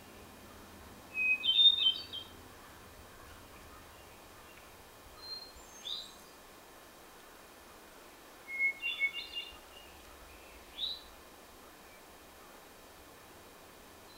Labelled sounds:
Hermit Thrush (Catharus guttatus)
- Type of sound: song